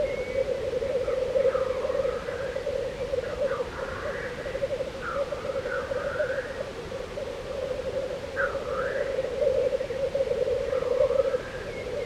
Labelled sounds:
Black Grouse (Lyrurus tetrix)
- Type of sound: song